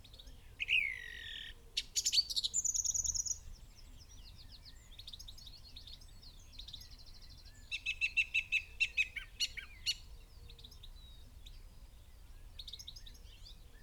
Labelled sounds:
Song Thrush (Turdus philomelos)
- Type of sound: song